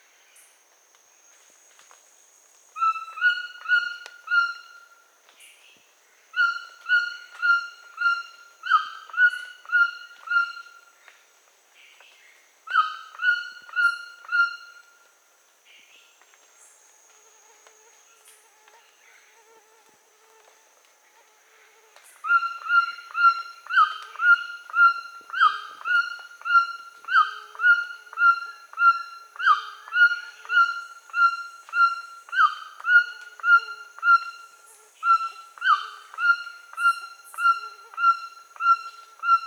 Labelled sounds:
White-throated Toucan (Ramphastos tucanus)
- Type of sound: song
- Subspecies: cuvieri
- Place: Reserva Natural La Isla Escondida, Orito, Putumayo, Colombia
- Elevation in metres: 850
- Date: 2018-12-29 17:30